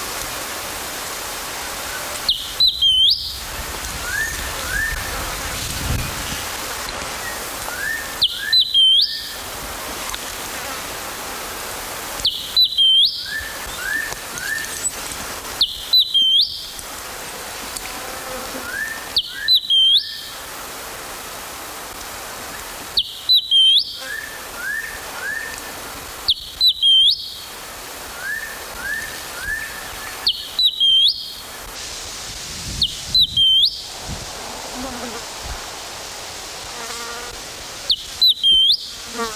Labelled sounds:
Southern Scrub Robin (Drymodes brunneopygia)
- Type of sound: song